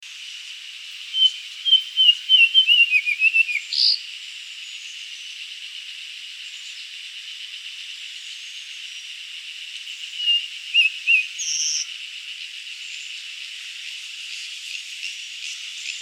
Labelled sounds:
Pale Blue Flycatcher (Cyornis unicolor)
- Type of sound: song
- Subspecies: unicolor
- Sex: male
- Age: adult
- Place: Lingmethang, Mongar, Bhutan
- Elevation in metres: 1900
- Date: 2023-04-26 10:00
- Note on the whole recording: Editing in Spectral Layers and Wave Lab to remove human voice (not crossing bird vocals) and to reduce cicada noise